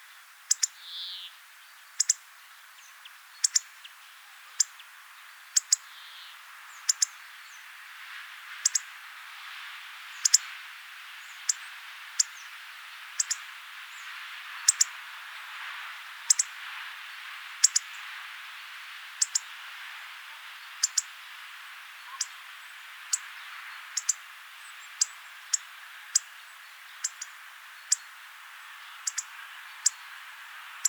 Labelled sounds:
Hawfinch (Coccothraustes coccothraustes)
- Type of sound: call, song
- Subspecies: coccothraustes
- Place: Kuligow, Mazowieckie region, Poland
- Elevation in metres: 90
- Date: 2012-02-18 11:02
- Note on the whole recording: calls of a single bird, possibly with the function of song